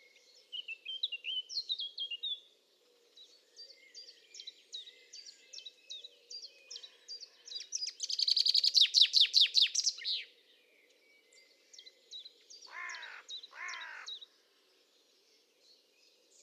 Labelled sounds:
Common Chaffinch (Fringilla coelebs)
- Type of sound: song